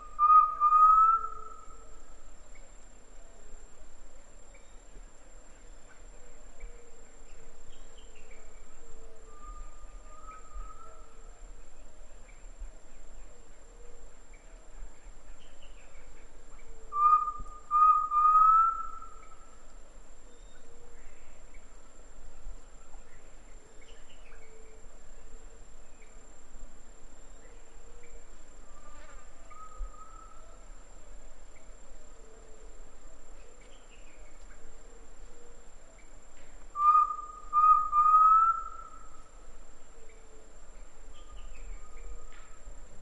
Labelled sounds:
Undulated Tinamou (Crypturellus undulatus)
- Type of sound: song